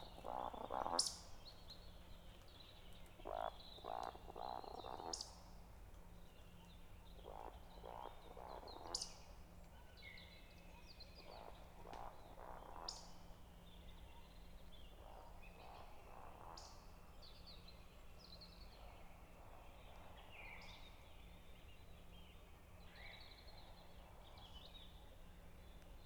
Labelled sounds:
Eurasian Woodcock (Scolopax rusticola)
- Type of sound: song